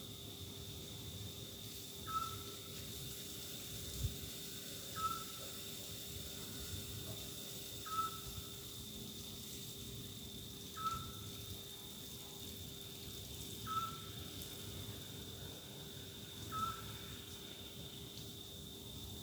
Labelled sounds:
Eurasian Scops Owl (Otus scops)
- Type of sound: song